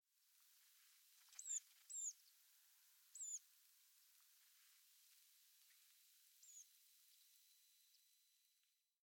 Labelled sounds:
Red-throated Pipit (Anthus cervinus)
- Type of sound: alarm call, call, flight call
- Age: juvenile
- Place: Lixa do Alvão, Vila Pouca de Aguiar, Vila Real, Portugal
- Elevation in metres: 850
- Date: 2021-10-13 17:30